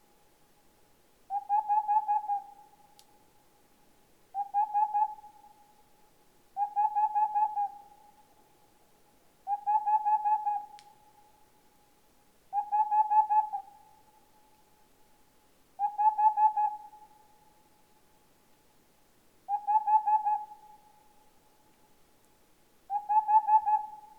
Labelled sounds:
Boreal Owl (Aegolius funereus)
- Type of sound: song